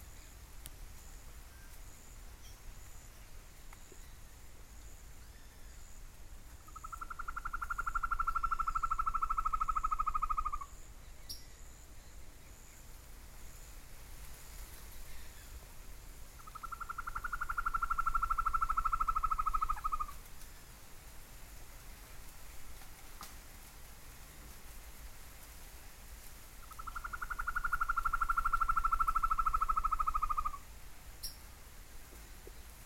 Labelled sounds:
Masked Antpitta (Hylopezus auricularis)
- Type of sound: song